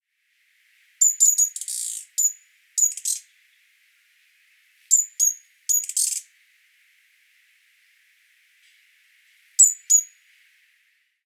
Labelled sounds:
Green-backed Firecrown (Sephanoides sephaniodes)
- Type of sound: call
- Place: Plaza Panama, Vitacura, Santiago, Región Metropolitana, Chile
- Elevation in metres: 750
- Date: 2017-08-25 06:30